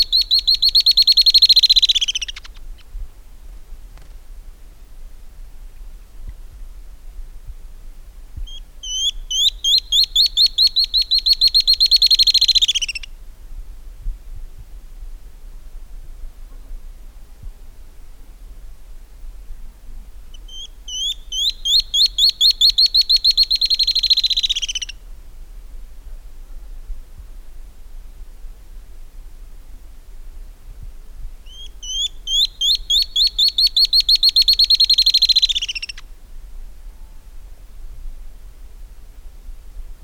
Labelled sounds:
Vilcabamba Thistletail (Asthenes vilcabambae)
- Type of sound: song